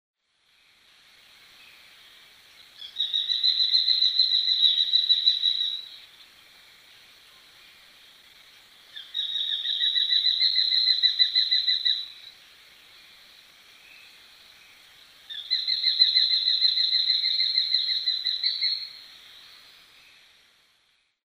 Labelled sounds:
Bat Falcon (Falco rufigularis)
- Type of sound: song
- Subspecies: petoensis
- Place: Reserva Los Besotes_Vereda Los Besotes (Cerro Los Besotes), municipio Valledupar, Cesar, Colombia
- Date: 2001-05-28